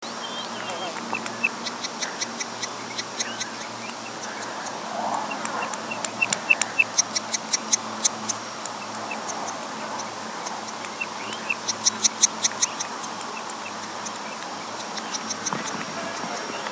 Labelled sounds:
Desert Cisticola (Cisticola aridulus)
- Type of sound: song
- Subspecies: kalahari
- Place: Benfontijn Gamereserve, Lejweleputswa, Free State, South Africa
- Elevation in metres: 1200
- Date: 2013-01-19